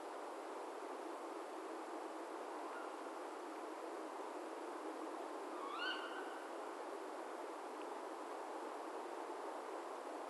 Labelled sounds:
Tawny Owl (Strix aluco)
- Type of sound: call